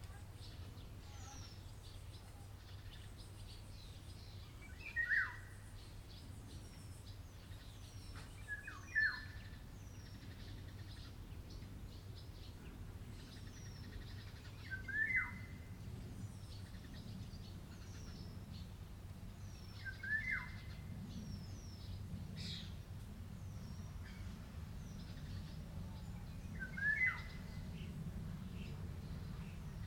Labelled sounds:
Eurasian Golden Oriole (Oriolus oriolus)
- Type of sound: song